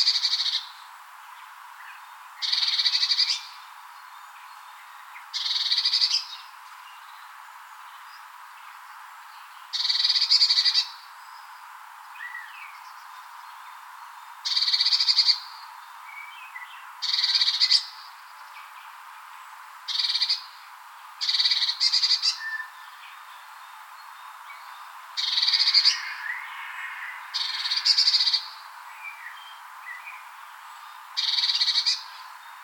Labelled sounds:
Eurasian Blue Tit (Cyanistes caeruleus)
- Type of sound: call